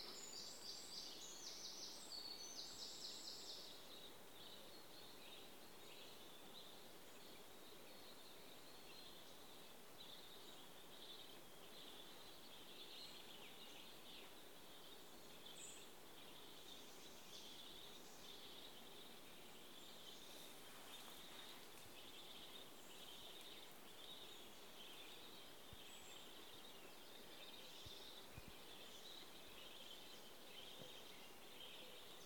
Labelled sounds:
Black Stork (Ciconia nigra)